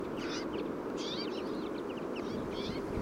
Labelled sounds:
Brambling (Fringilla montifringilla)
- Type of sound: flight call
- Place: La Hague, Manche, Normandie, France
- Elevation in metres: 80
- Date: 2022-10-24 09:30